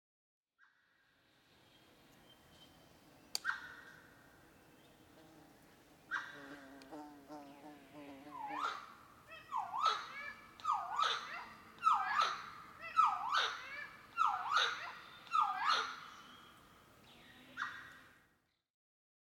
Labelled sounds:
Helmeted Friarbird (Philemon buceroides)
- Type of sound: duet, song
- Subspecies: ammitophilus
- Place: Kakadu National Park (near Kakadu), Northern Territory, Australia
- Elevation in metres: 80
- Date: 2012-09-06 06:00